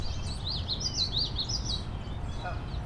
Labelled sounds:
American Yellow Warbler (Setophaga aestiva)
- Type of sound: subsong
- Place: Ernest Oros Nature Preserve, Avenel, New Jersey, United States
- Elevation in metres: 0
- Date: 2021-05-10 07:30
- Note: Freshwater Marsh